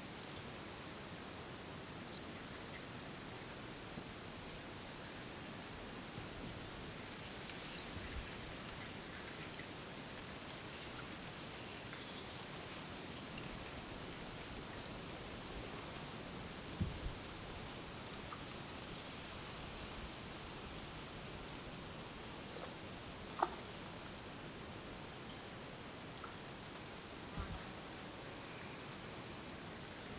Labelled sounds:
Grey Wagtail (Motacilla cinerea)
- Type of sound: call